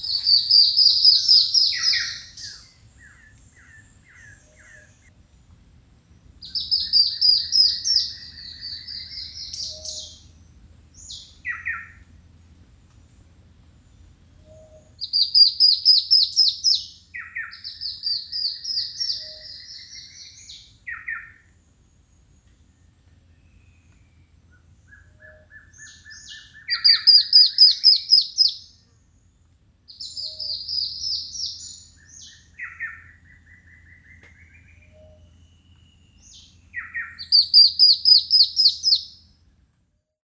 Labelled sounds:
Black-throated Antbird (Myrmophylax atrothorax)
- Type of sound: song